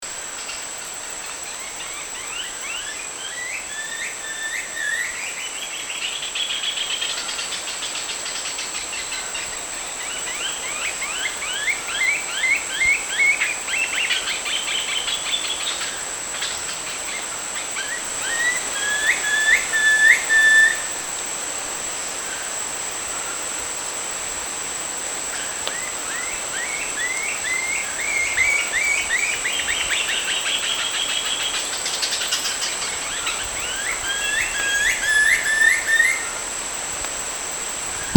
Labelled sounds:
Northern Barred Woodcreeper (Dendrocolaptes sanctithomae)
- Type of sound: call, song
- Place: Buenaventura, Valle del Cauca, Colombia
- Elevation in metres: 100
- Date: 2017-09-01 07:30